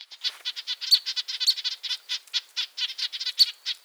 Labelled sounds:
Pygmy Nuthatch (Sitta pygmaea)
- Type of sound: call
- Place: Boulder Mountain Park, Boulder, Colorado, USA, United States
- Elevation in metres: 1700
- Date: 2015-12-20 09:49